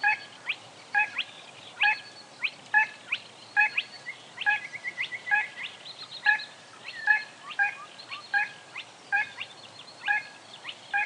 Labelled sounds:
Little Crake (Zapornia parva)
- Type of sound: song